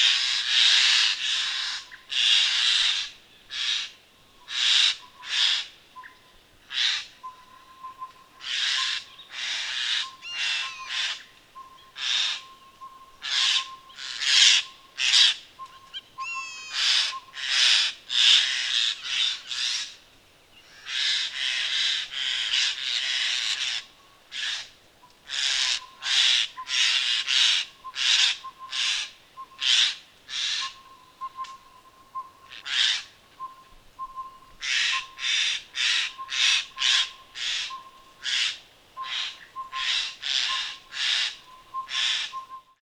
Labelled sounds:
Black-headed Jay (Garrulus lanceolatus)